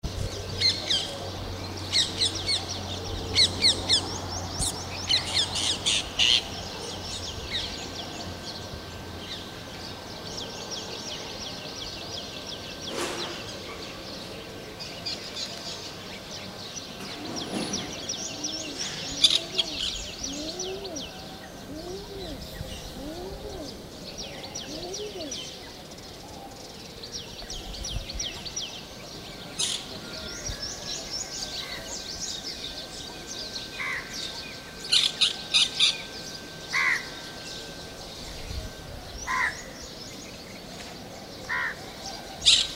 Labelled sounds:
Rose-ringed Parakeet (Psittacula krameri)
- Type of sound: flight call
- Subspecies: borealis
- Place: Shapura House, Bani Park, Jaipur, Rajastan, India
- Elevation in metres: 200
- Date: 2011-03-09
- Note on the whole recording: Given in flight and from several birds from a flowering tree in the next yard